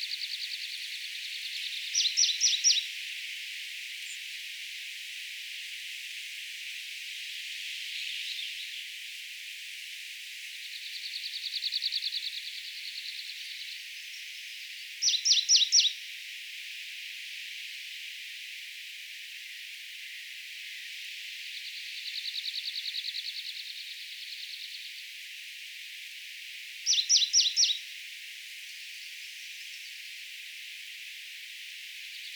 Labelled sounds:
Dusky Warbler (Phylloscopus fuscatus)
- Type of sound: song